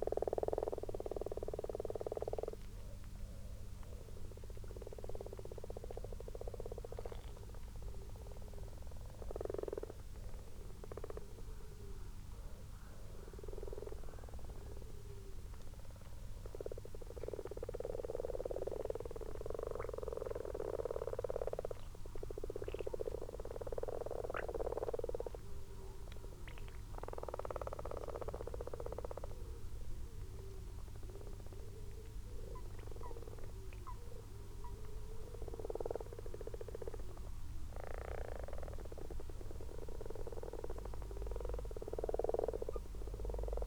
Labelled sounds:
Common Frog (Rana temporaria)
- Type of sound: advertisement call